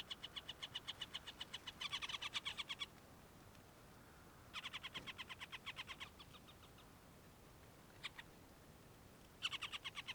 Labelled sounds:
Montagu's Harrier (Circus pygargus)